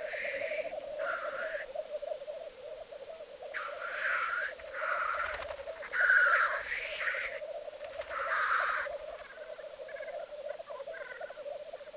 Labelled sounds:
Black Grouse (Lyrurus tetrix)
- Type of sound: lekking